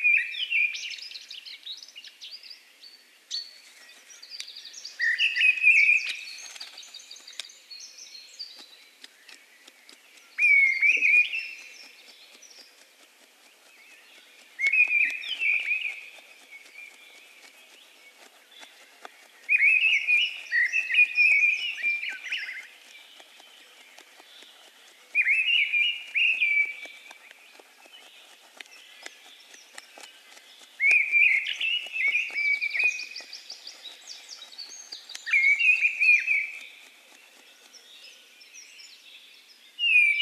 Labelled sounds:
Mistle Thrush (Turdus viscivorus)
- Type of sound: song